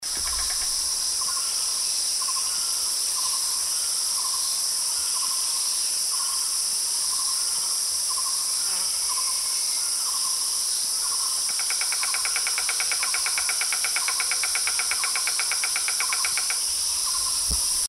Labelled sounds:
Speckled Piculet (Picumnus innominatus)
- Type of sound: drumming
- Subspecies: malayorum
- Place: Kaeng Krachan National Park, KM 26-29, Phetchaburi, Thailand
- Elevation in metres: 725
- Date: 2012-01-25